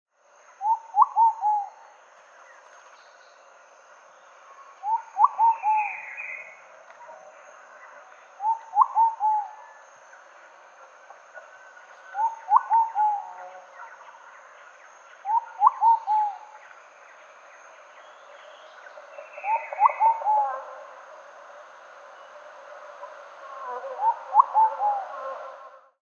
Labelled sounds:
Ruddy Pigeon (Patagioenas subvinacea)
- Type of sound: song
- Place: Mozeskreek area, W Suriname, Suriname
- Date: 2010-03-14